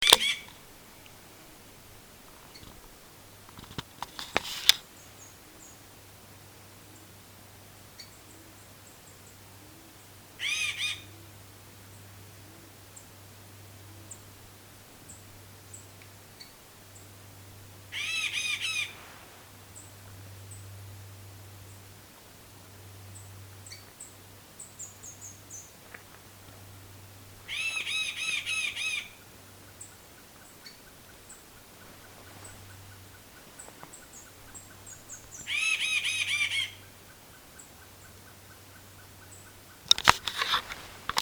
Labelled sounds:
Northern Mountain Cacique (Cacicus leucoramphus)
- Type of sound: song
- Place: Jardín, Antioquia, Colombia
- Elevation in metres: 2500
- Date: 2015-12-22 14:00